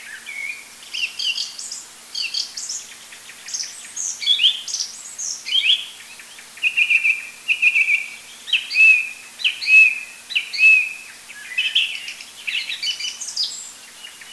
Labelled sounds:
Song Thrush (Turdus philomelos)
- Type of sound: song